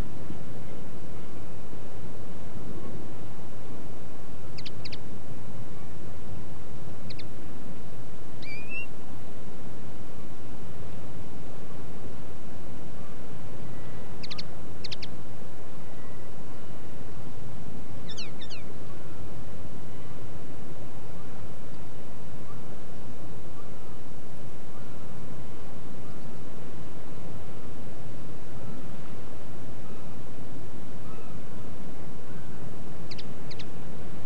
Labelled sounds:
Common Linnet (Linaria cannabina)
- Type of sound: flight call